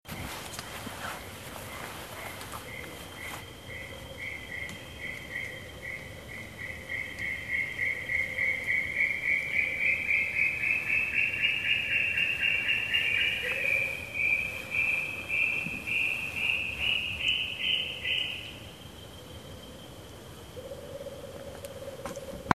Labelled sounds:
Brown Tinamou (Crypturellus obsoletus)
- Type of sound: song
- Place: Poço Preto trail, Iguaçu NP, Parana state, Brazil
- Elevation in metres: 220
- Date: 2008-07-15 7:02
- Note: Couple